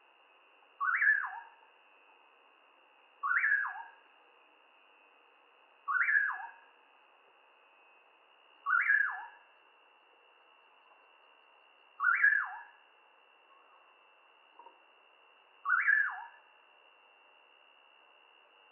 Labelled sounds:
Pauraque (Nyctidromus albicollis)
- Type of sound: song